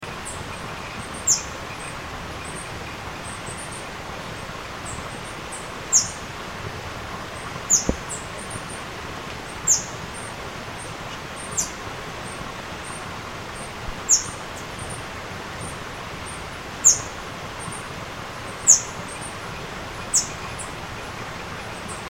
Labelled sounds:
Rusty-winged Barbtail (Premnornis guttuliger)
- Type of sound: call
- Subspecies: guttuliger
- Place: Bellavista, Pichincha, Ecuador
- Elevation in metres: 2200
- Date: 2008-07-20 11:30